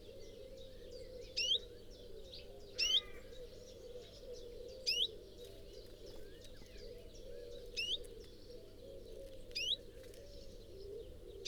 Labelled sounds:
Common Chiffchaff (Phylloscopus collybita)
- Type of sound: call